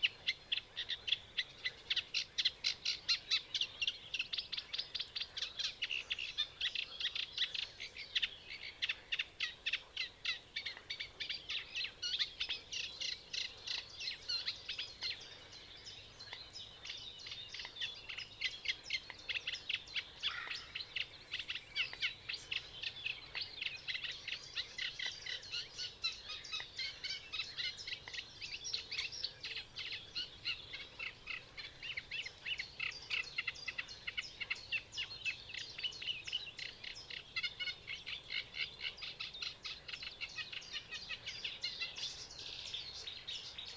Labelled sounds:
Eurasian Reed Warbler (Acrocephalus scirpaceus)
- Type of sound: song